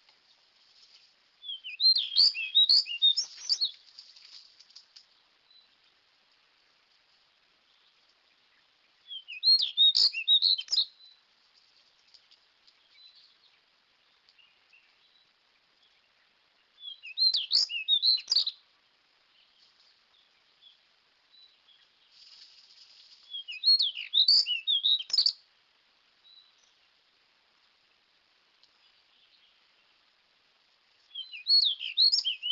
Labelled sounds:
White-bellied Blue Robin (Sholicola albiventris)
- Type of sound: song